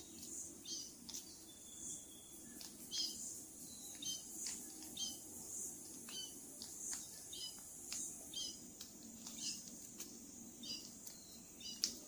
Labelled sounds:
Glossy Black Cockatoo (Calyptorhynchus lathami)
- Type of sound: begging call